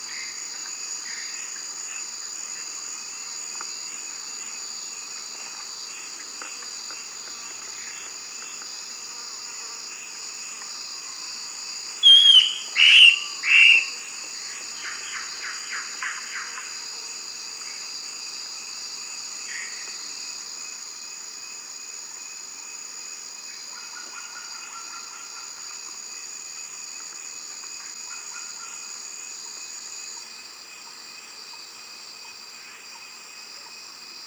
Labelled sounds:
Black-spotted Bare-eye (Phlegopsis nigromaculata)
- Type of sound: song